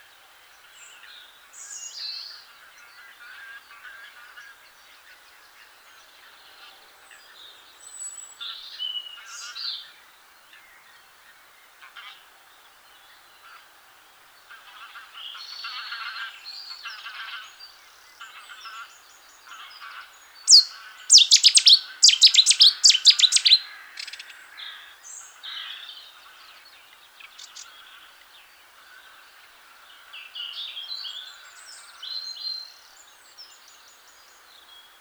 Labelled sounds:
Cetti's Warbler (Cettia cetti)
- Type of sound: song